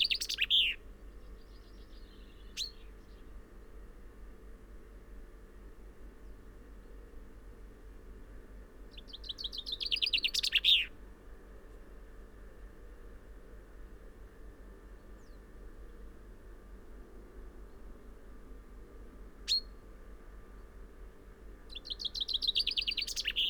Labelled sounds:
Common Chaffinch (Fringilla coelebs)